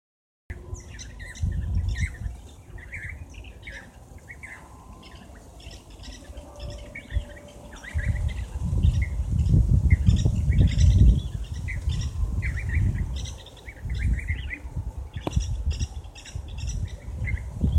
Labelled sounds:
Jacobin Cuckoo (Clamator jacobinus)
- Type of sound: call, song, courtship call/song
- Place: Thailavaram, Kanchipuram, Tamil Nadu, India
- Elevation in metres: 50
- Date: 2017-08-17 11:30